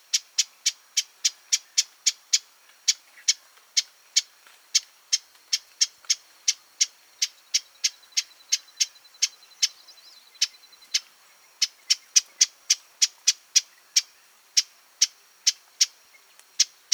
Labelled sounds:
Dalat Bush Warbler (Locustella idonea)
- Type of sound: call
- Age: adult
- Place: Ho Tuyen Lam, Da Lat, Vietnam
- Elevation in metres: 1400
- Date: 2024-01-04 16:00